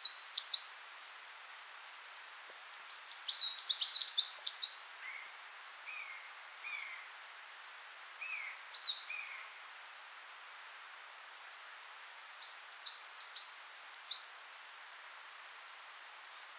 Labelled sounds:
Coal Tit (Periparus ater)